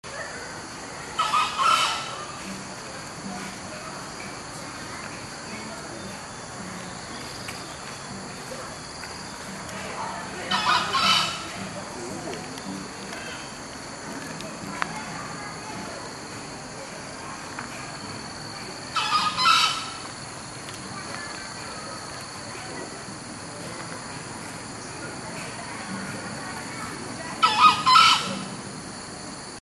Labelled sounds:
Green Junglefowl (Gallus varius)
- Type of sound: song
- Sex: male
- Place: Tinjomoyo, Kota Semarang, Jawa Tengah, Indonesia
- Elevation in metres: 50
- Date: 2017-04-17 07:38